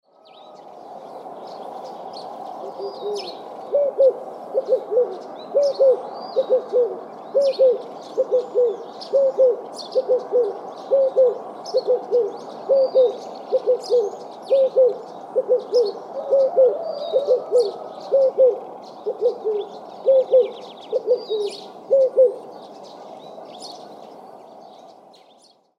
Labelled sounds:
Red-eyed Dove (Streptopelia semitorquata)
- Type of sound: song
- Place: Jakkalsfontein, West Coast, Western Cape, South Africa
- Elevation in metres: 70
- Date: 2017-09-30 06:00
- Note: A bird calling at dawn from the roof of a building. Filtered to reduce traffic noise